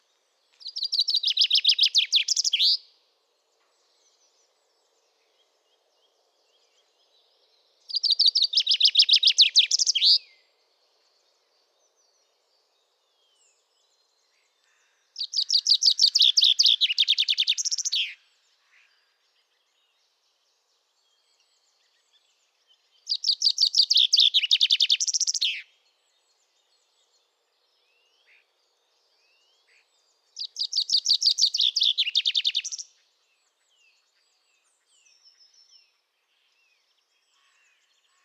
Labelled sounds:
Common Chaffinch (Fringilla coelebs)
- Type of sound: song
- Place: Ville-d'Avray, Hauts-de-Seine, Île-de-France, France
- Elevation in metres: 130
- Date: 2020-04-04 07:00